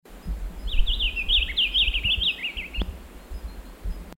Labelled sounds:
Diademed Tanager (Stephanophorus diadematus)
- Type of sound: song
- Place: Serra do Mar State Park. Curucutú, Brazil
- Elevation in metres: 800
- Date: 2010-10-12 07:00